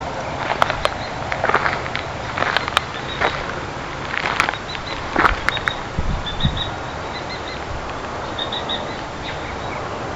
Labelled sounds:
White-whiskered Spinetail (Synallaxis candei)
- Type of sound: song
- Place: Jiménez, Lara, Venezuela
- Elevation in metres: 700
- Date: 2011-03-18 12:00